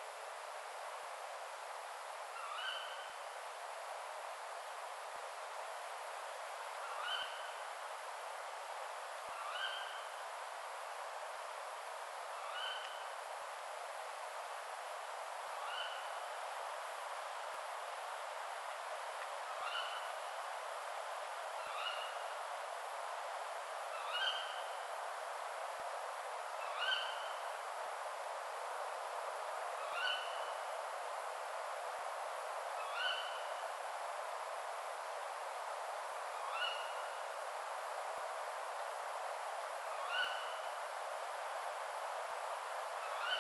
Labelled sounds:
Tawny Owl (Strix aluco)
- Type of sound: call